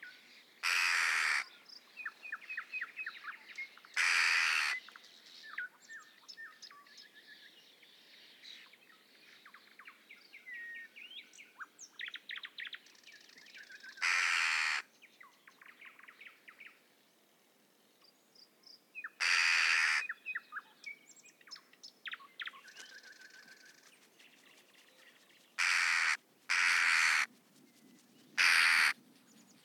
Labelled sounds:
Western Jackdaw (Coloeus monedula)
- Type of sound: alarm call
- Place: Asköviken, Västerås, Sweden
- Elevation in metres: 10
- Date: 2015-06-13 03:54
- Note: Calls from a bird in a high tree at the edge of an open field. In the end of the recording, it flew away across the field. A juvenile was seen in a nearby bush